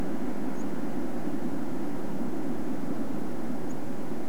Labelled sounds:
European Robin (Erithacus rubecula)
- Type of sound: nocturnal flight call
- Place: Beaumont-lès-Valence, Drôme, Auvergne-Rhône-Alpes, France
- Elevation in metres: 150
- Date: 2020-03-30 22:10